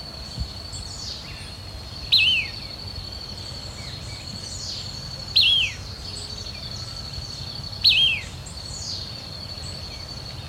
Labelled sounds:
Small-billed Elaenia (Elaenia parvirostris)
- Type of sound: call